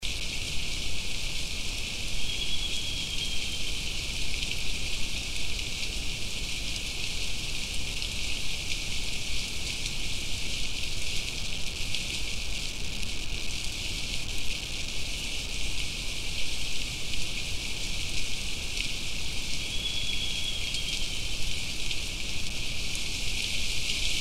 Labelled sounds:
Slaty-crowned Antpitta (Grallaricula nana)
- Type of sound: song
- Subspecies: nana
- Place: Entre La Romelia y El Planchon (PNN Munchique), Charguayaco, Vereda La Romelia, Mpio El Tambo, Cauca, Colombia
- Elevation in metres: 2300
- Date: 2000-09-27